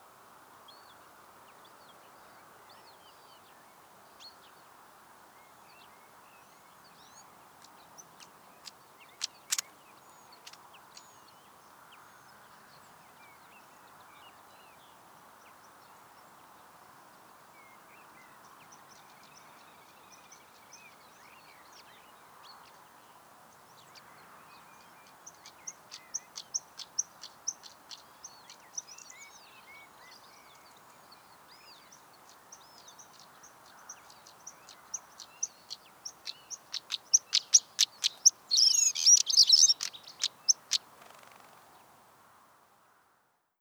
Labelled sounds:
European Stonechat (Saxicola rubicola)